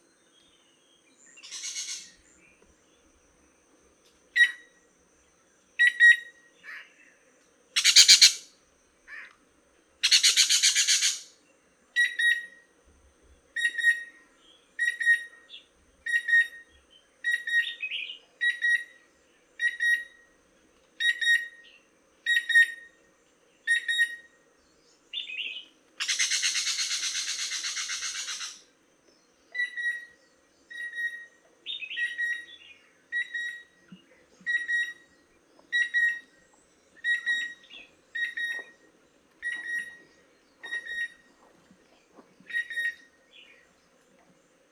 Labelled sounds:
Chestnut-winged Cuckoo (Clamator coromandus)
- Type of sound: call, song
- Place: Pak Sha O, Sai Kung District, New Territories, Hong Kong, China
- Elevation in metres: 70
- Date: 2015-05-01 07:00